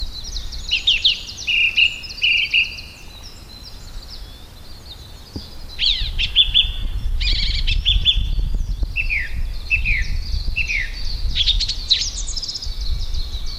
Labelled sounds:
Song Thrush (Turdus philomelos)
- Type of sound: song
- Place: Biscarrosse, Landes, Aquitaine, France
- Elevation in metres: 20
- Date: 2015-04-03 10:30
- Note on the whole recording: The Song Thrush was perched at the end of a branch high in tree above a canal between two lakes in the pine forest. We can see this bird every morning in the same tree and singing. However, there are 3-4 different thrushes in this area, and their songs are slightly different